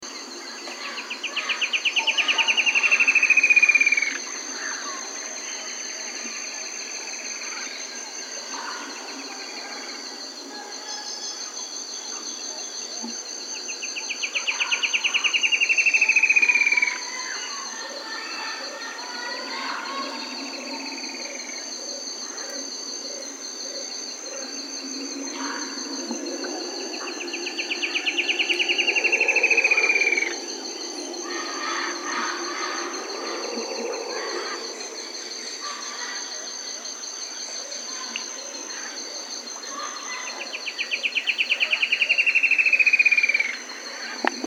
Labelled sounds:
Leaden Antwren (Myrmotherula assimilis)
- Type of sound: song
- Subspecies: assimilis
- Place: Carauari, State of Amazonas, Brazil
- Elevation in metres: 100
- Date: 2014-11-21 09:30